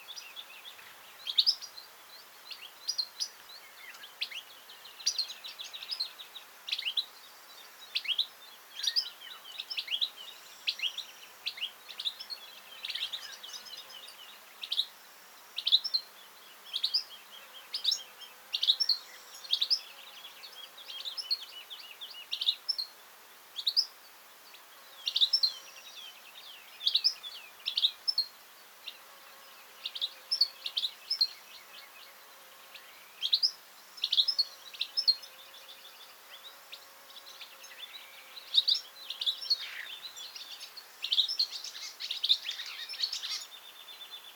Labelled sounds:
European Goldfinch (Carduelis carduelis)